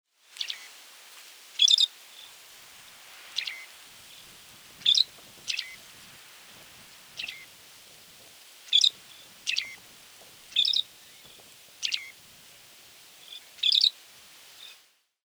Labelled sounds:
Great Grey Shrike (Lanius excubitor)
- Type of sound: call
- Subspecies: elegans
- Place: Oued Jenna, Western Sahara, Morocco
- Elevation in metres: 279
- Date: 2014-03-05 10:00
- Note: Wind reduction, pair calling against each other